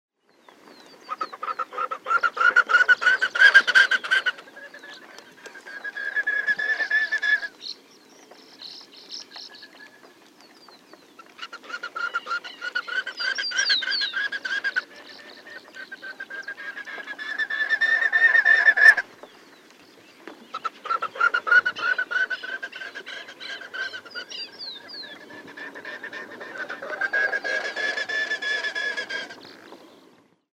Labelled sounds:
Magellanic Snipe (Gallinago magellanica)
- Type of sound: winnowing
- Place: Puerto Natales area, XII Región, Chile
- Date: 2018-12-15 18:00
- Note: During display flight. Weather: heavily clouded with intermittent rain